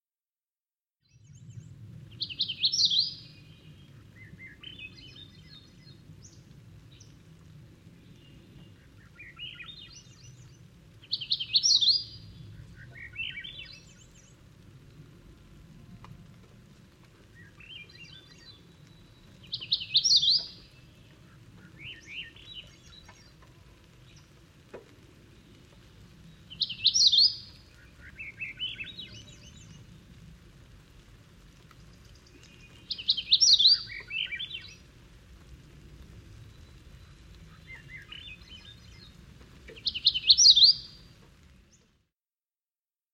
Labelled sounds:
Magnolia Warbler (Setophaga magnolia)
- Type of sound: song
- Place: Fraser-Fort George C, Fraser-Fort George, British Columbia, Canada
- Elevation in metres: 850
- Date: 2018-06-01 16:00
- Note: Light rain out. Bird calling from mid-story in mixed forest dominated by big, tall spruce